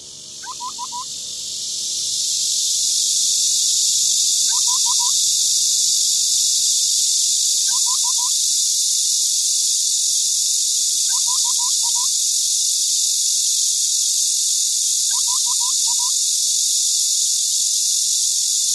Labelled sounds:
Taiwan Scimitar Babbler (Pomatorhinus musicus)
- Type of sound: song